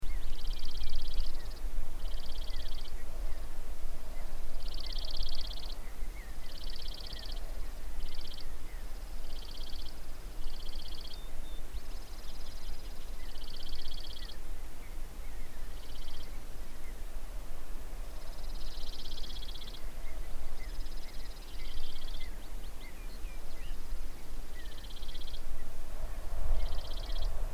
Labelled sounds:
Chipping Sparrow (Spizella passerina)
- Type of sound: song
- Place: Plateau S of Paradox Valley, Montrose County, Colorado, United States
- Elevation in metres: 1900
- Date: 2014-05-22 05:05
- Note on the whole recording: Bird singing from field of sagebrush